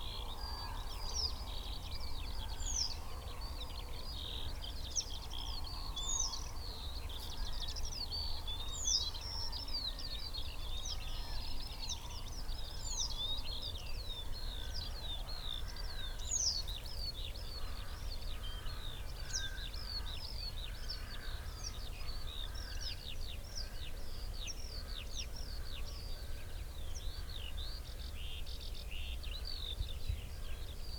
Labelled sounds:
Western Yellow Wagtail (Motacilla flava)